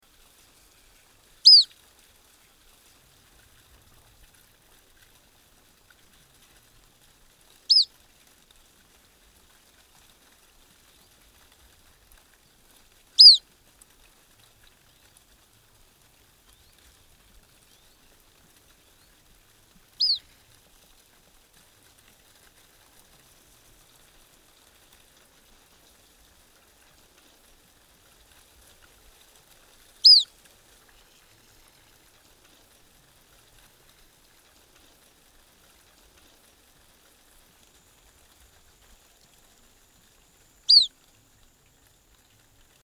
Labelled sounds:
Coopmans's Elaenia (Elaenia brachyptera)
- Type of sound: call
- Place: La Union Road, 6.5 km NW of Alto Tambo, Esmeraldas, Ecuador
- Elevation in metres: 680
- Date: 2011-07-31 15:30
- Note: calls from one of a pair in response to playback. Likely a separate species, sometimes called 'Nariño' Elaenia